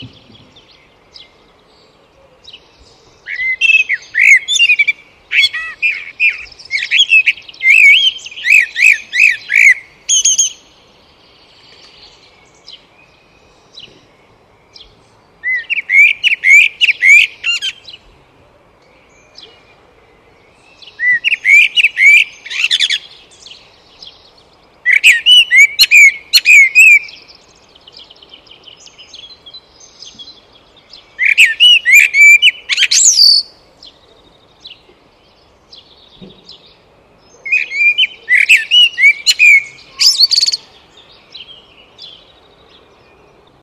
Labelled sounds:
Common Blackbird (Turdus merula)
- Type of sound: song